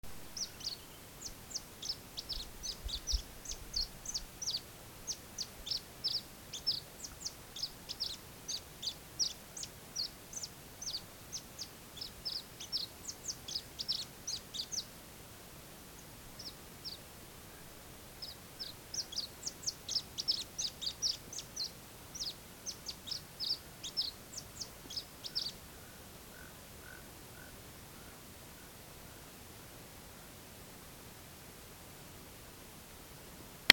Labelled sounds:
Glossy Flowerpiercer (Diglossa lafresnayii)
- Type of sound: song
- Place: Arcabuco, Boyacá, Colombia
- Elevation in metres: 3600
- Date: 2015-02-26 08:30